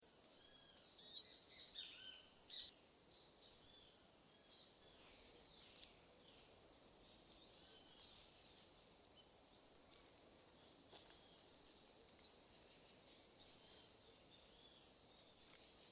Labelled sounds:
Black-backed Tanager (Stilpnia peruviana)
- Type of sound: call
- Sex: male
- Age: adult
- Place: Floresta do Camboatá, Rio de Janeiro, RJ, Brazil
- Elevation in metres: 40
- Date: 2019-07-13 09:43